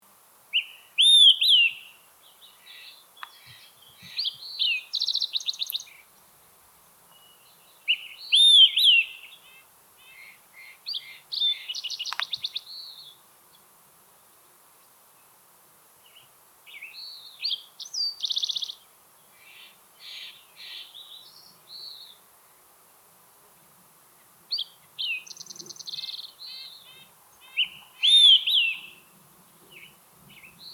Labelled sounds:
Olive-sided Flycatcher (Contopus cooperi)
- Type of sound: song
- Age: adult
- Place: Sierra Nevada (near Markleeville), Alpine County, California, United States
- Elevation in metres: 2100
- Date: 2021-06-28 06:30
- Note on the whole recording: About 20m away in Jeffrey pine forest